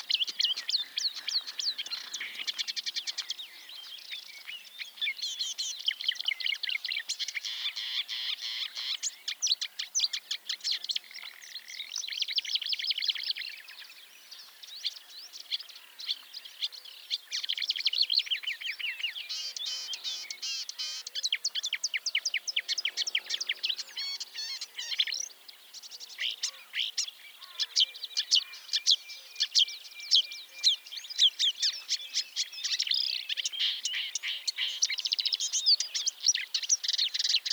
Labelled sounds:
Marsh Warbler (Acrocephalus palustris)